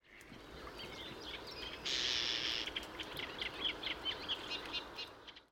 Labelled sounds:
Marsh Warbler (Acrocephalus palustris)
- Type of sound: call
- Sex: male
- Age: adult
- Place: Alhagen våtmark, Nynäshamn, Södermanland, Sweden
- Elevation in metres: 20
- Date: 2023-06-03 07:00
- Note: Call at close range on breeding site